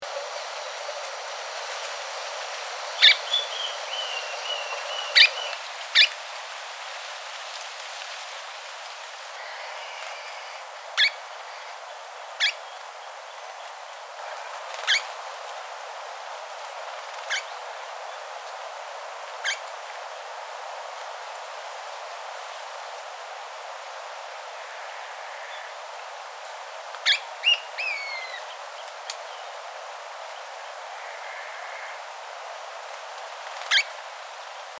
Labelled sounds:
Pale-edged Flycatcher (Myiarchus cephalotes)
- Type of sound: call
- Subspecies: cephalotes
- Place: Cabañas San Isidro, Cosanga, Napo, Ecuador
- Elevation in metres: 2000
- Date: 2008-01-12 10:00
- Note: partial song at 27.5s